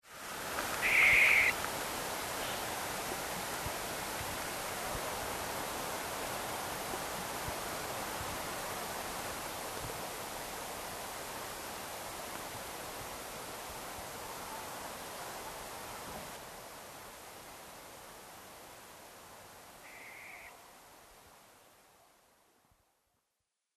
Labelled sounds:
American Barn Owl (Tyto furcata)
- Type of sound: call?
- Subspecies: tuidara
- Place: PN La Campana, Chile
- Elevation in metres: 390
- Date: 2007-09-29 23:00